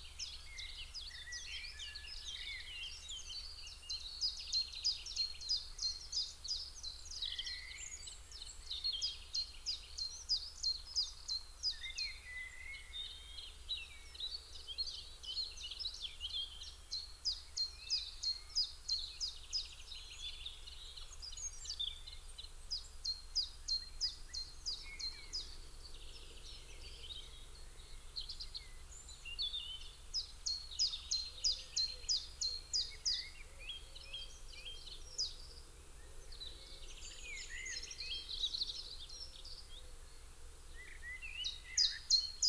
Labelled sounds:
Common Chiffchaff (Phylloscopus collybita)
- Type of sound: song